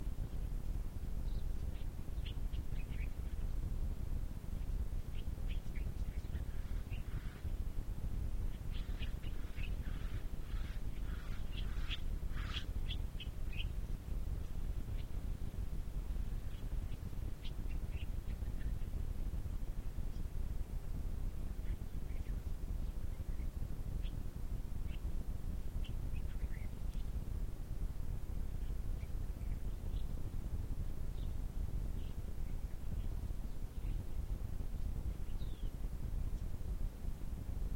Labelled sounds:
Dark-capped Bulbul (Pycnonotus tricolor)
- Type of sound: call
- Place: Cresta Lodge Harare, Zimbabwe
- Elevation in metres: 1500
- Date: 2014-04-13 16:30